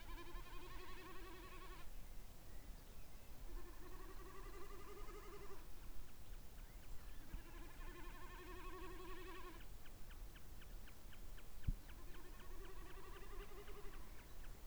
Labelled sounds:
Common Snipe (Gallinago gallinago)